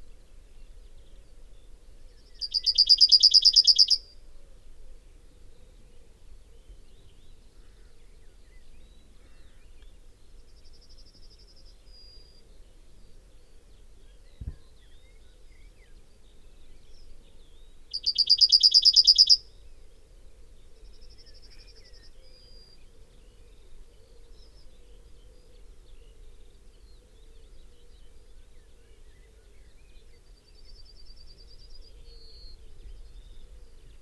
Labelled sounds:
Yellowhammer (Emberiza citrinella)
- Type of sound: song